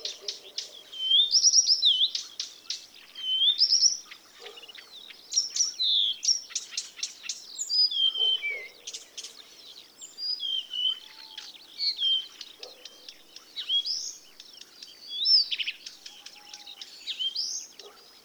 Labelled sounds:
Blyth's Reed Warbler (Acrocephalus dumetorum)